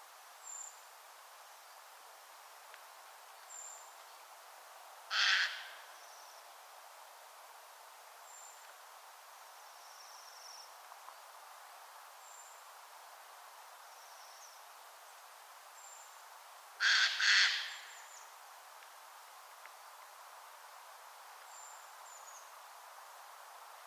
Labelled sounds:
Eurasian Jay (Garrulus glandarius)